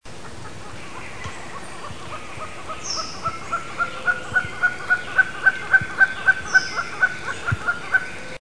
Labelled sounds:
White-collared Kite (Leptodon forbesi)
- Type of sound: song
- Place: Timbaúba, Timbaúba, Pernambuco, Brazil
- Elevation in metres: 110
- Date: 2009-10-25 05:30